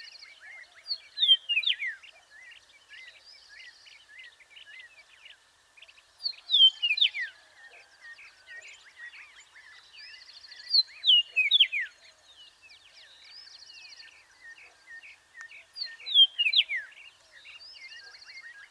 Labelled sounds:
Eastern Meadowlark (Sturnella magna)
- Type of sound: song